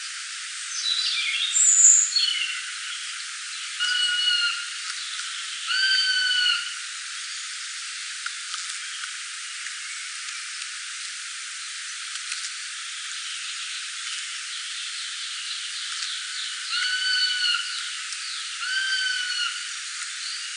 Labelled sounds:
Eurasian Sparrowhawk (Accipiter nisus)
- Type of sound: song